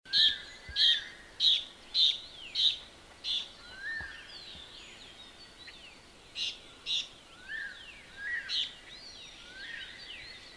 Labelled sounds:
Steere's Liocichla (Liocichla steerii)
- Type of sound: call
- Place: Dasyeushan Forest Reserve, Taiwan
- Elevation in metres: 1400
- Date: 2009-04-24 11:00